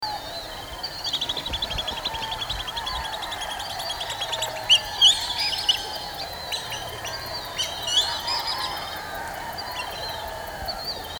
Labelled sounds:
Black-bellied Whistling Duck (Dendrocygna autumnalis)
- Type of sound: call
- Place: Cabo Corrientes, Jalisco, Mexico
- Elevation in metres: 600
- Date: 2019-12-22 05:00